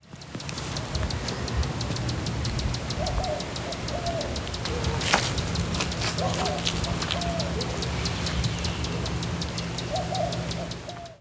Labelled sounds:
Xantus's Hummingbird (Basilinna xantusii)
- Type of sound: call
- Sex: female
- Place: Todos Santos, La Paz, Baja California Sur, Mexico
- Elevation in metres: 20
- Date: 2023-02-19 8:23